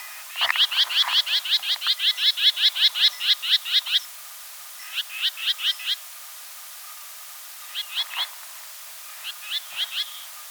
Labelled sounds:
Common Whitethroat (Curruca communis)
- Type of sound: call
- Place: Kraksletta, Tromsø, Troms og Finnmark, Norway
- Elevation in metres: 10
- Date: 2022-06-20 04:30